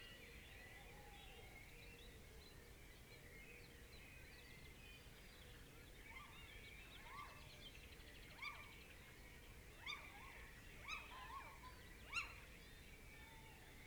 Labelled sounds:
Little Owl (Athene noctua)